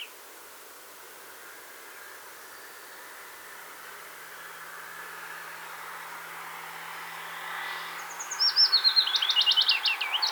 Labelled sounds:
Willow Warbler (Phylloscopus trochilus)
- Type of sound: song